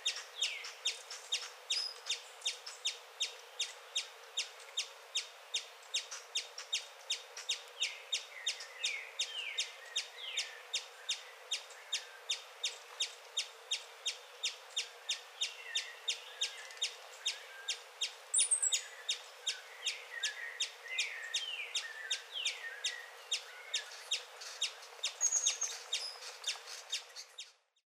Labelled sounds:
Sombre Hummingbird (Eupetomena cirrochloris)
- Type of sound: call